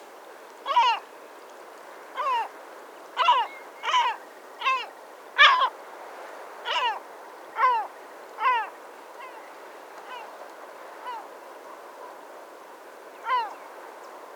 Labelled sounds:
Yellow-legged Gull (Larus michahellis)
- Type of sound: flight call
- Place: Orbetello lagoon, Orbetello, Italy
- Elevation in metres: 0
- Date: 2010-03-21 07:00
- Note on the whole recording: from a flock of 4 birds